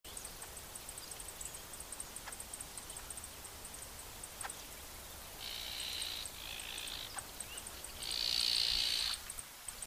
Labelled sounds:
Montagu's Harrier (Circus pygargus)
- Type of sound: call
- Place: bollullos par del condado, huelva, andalucía, Spain
- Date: 2016-06-25
- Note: Llamada poco audible, no es que el ave esté lejos. Grabado por audiotrampeo en una zona de olivar de secano cercano a un pastizal